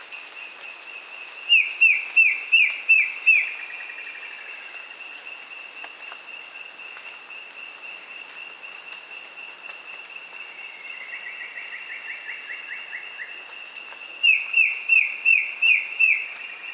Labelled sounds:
Black-headed Antbird (Percnostola rufifrons)
- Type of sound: song
- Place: Brownsweg, Brokopondo, Suriname
- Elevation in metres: 480
- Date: 2019-02-25 00:00